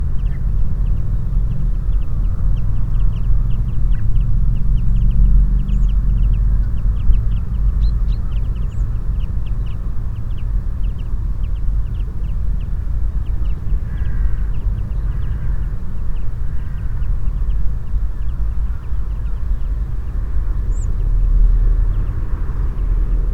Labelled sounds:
Hawfinch (Coccothraustes coccothraustes)
- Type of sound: flight call
- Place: Bonchurch Down (Ventnor Downs), Isle of Wight, England, United Kingdom
- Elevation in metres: 220
- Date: 2021-11-10 08:12
- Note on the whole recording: Flyover. Getting close at 00:20. Closest 00:23. No modification. Stereo